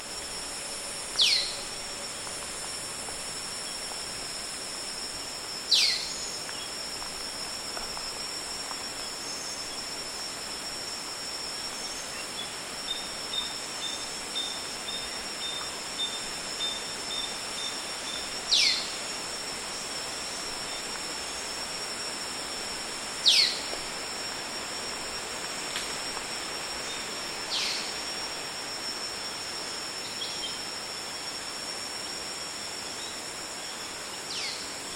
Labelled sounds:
Asian Glossy Starling (Aplonis panayensis)
- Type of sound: call
- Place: Tabin Wildlife Preserve, Lahad Datu, Sabah, Malaysia
- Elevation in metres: 280
- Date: 2013-08-24 07:00